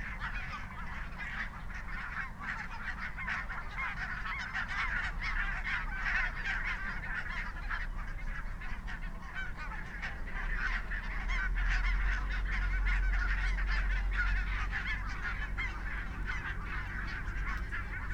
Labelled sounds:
Barnacle Goose (Branta leucopsis)